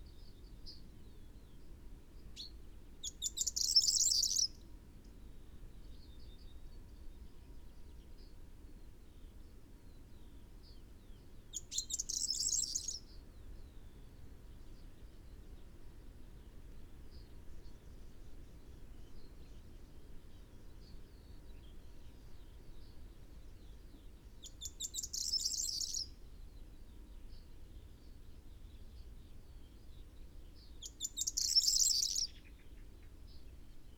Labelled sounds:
Corn Bunting (Emberiza calandra)